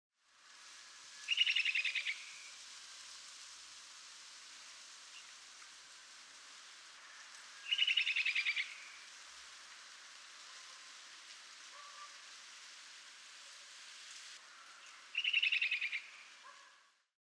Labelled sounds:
Spectacled Weaver (Ploceus ocularis)
- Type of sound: call
- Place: Negash lodge, Ethiopia
- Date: 2015-12-21 9:00